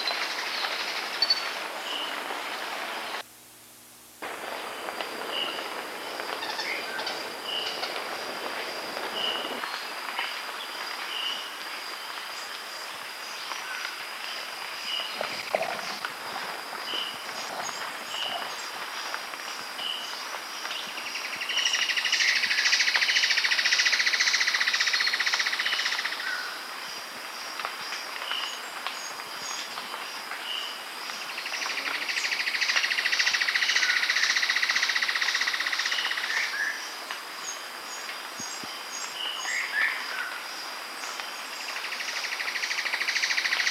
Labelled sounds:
Alagoas Foliage-gleaner (Philydor novaesi)